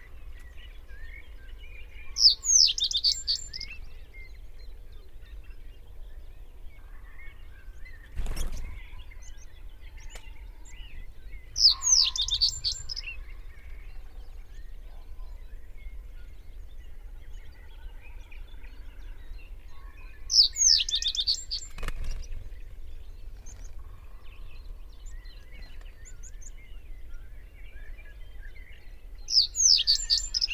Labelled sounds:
Common Reed Bunting (Emberiza schoeniclus)
- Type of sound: song